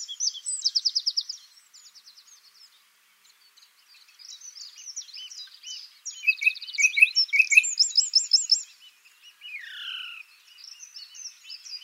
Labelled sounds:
Song Thrush (Turdus philomelos)
- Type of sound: Song